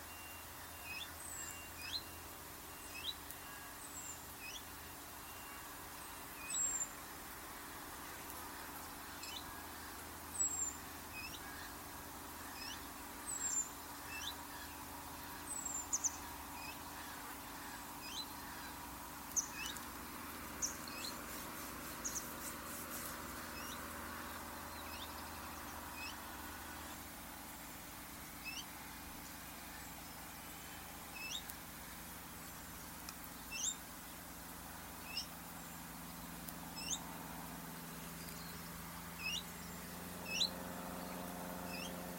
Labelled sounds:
Willow Warbler (Phylloscopus trochilus)
- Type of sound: call